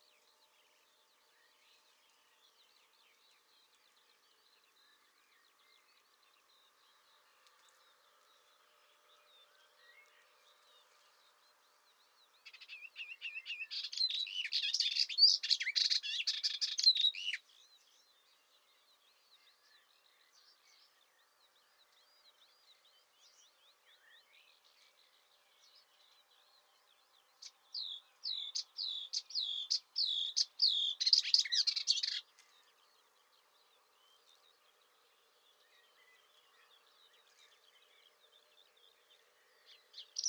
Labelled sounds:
Melodious Warbler (Hippolais polyglotta)
- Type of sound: song